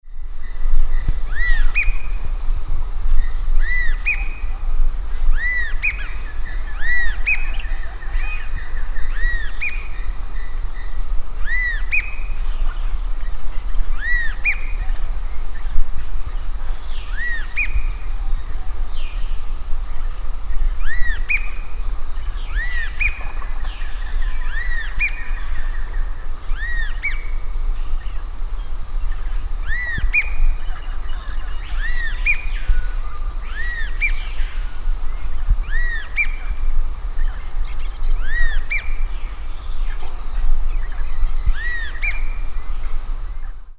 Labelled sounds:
White-rumped Sirystes (Sirystes albocinereus)
- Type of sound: song?
- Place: ARCC, Madre de Dios, Peru
- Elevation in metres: 150
- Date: 2009-09-29 17:20